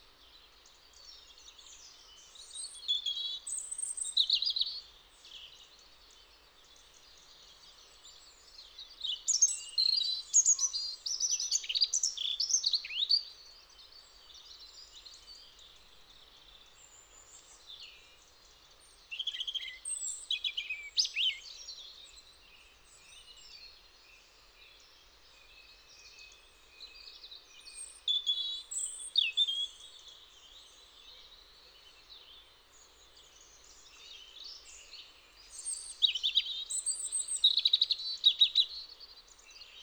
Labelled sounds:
European Robin (Erithacus rubecula)